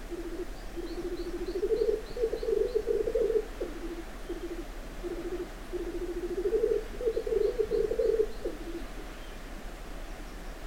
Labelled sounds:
Black Grouse (Lyrurus tetrix)